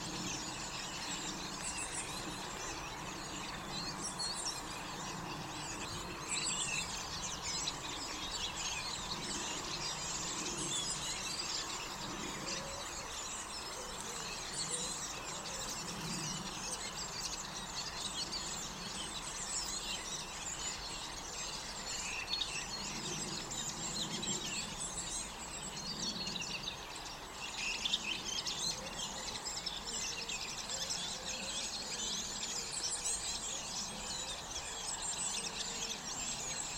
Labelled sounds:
Redwing (Turdus iliacus)